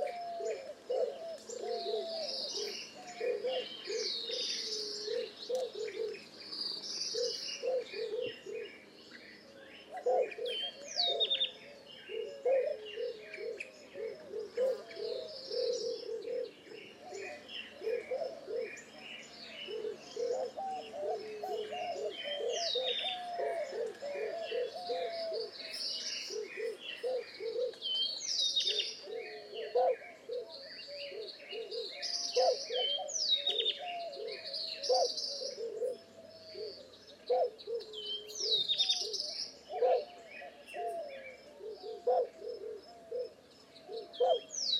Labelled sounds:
Russet-crowned Motmot (Momotus mexicanus)